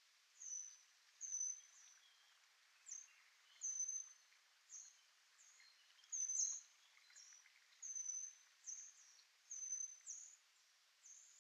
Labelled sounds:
White-crowned Forktail (Enicurus leschenaulti)
- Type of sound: call